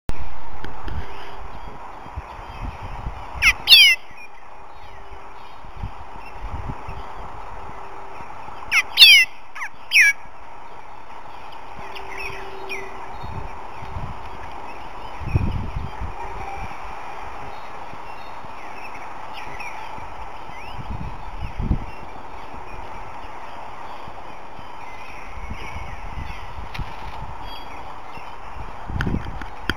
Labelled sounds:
Olivaceous Saltator (Saltator olivascens)
- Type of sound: call, song
- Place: Taratara, Venezuela
- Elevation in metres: 40
- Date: 2019-08-14 16:00